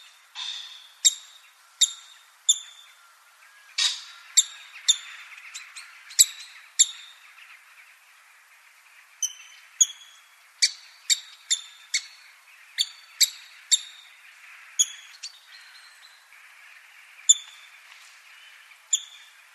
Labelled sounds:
Water Rail (Rallus aquaticus)
- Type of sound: call